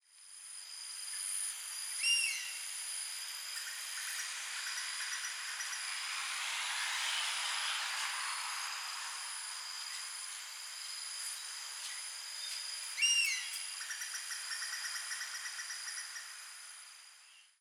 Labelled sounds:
Crested Honey Buzzard (Pernis ptilorhynchus)
- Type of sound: call
- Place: BUkit Batok (near Singapore), Singapore
- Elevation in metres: 20
- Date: 2022-11-16 10:30